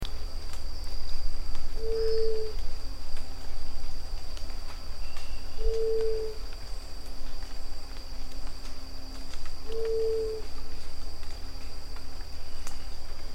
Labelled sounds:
Grey-fronted Dove (Leptotila rufaxilla)
- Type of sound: song
- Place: REGUA 'Forest Fragment', RJ, Brazil
- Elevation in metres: 70
- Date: 2014-08-19 08:27
- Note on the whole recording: Extended cut of natural song